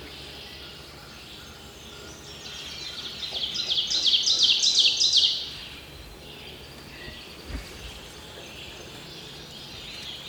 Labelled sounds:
Ovenbird (Seiurus aurocapilla)
- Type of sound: song